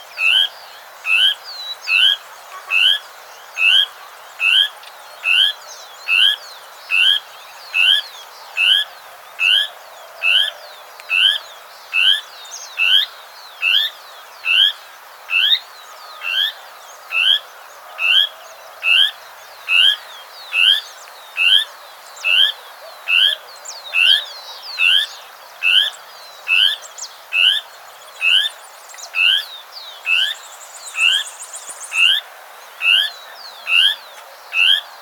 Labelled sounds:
Dusky Tapaculo (Scytalopus fuscus)
- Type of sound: call